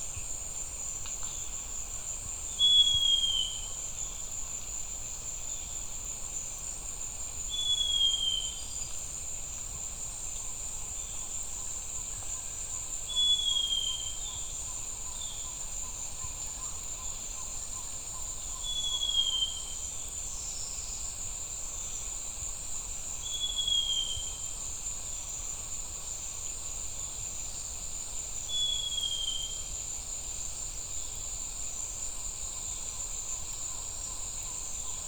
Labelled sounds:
Collared Gnatwren (Microbates collaris)
- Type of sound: song